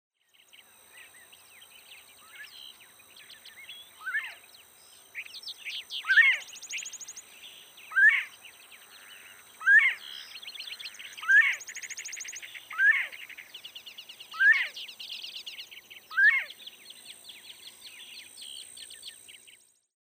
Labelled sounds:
Northern Bobwhite (Colinus virginianus)
- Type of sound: call
- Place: Falcon County Park (near Falcon State Park), Starr Co, Texas, United States
- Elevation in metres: 100
- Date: 2015-05-09 06:33